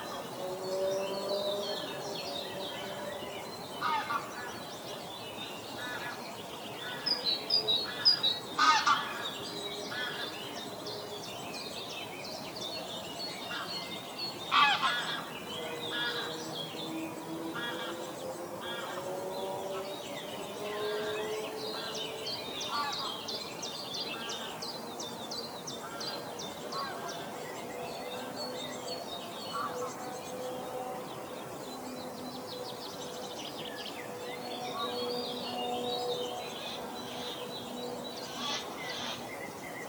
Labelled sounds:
Greylag Goose (Anser anser)
- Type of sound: call